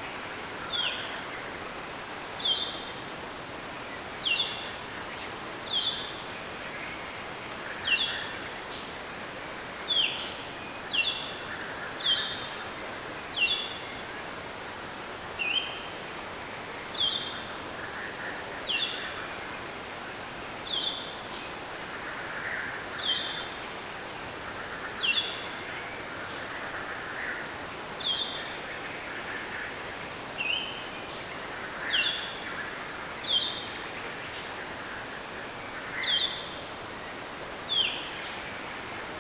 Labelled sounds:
Slender-billed Starling (Onychognathus tenuirostris)
- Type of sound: call